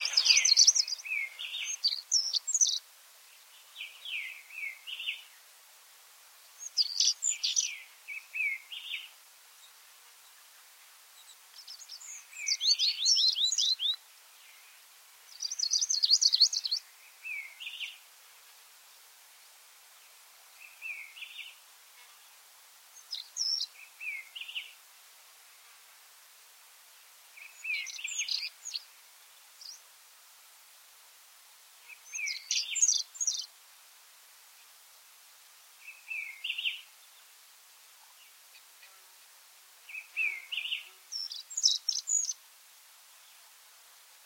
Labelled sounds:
White-throated Redstart (Phoenicurus schisticeps)
- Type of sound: song
- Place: Qinghai; Nanqian Forest, China
- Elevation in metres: 4000
- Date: 2005-06-11
- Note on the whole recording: Previously published on AVoCet as AV4282. Certainty: seen. ID determined by: 100%. GPS: Threatened Birds of Asia. noise reduction